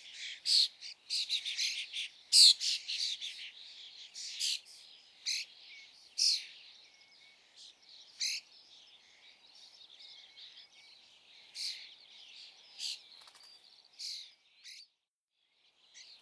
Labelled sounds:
Common Starling (Sturnus vulgaris)
- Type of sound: call